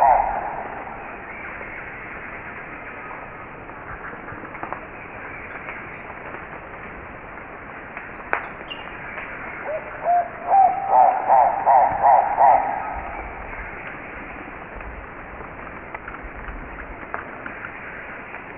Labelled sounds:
Livingstone's Turaco (Tauraco livingstonii)
- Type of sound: song